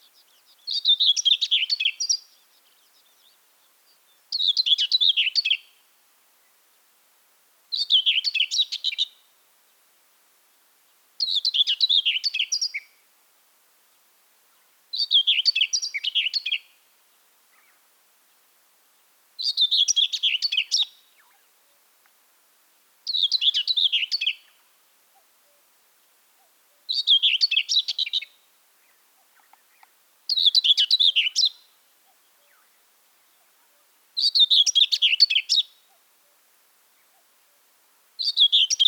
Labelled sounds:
Common Whitethroat (Curruca communis)
- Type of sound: song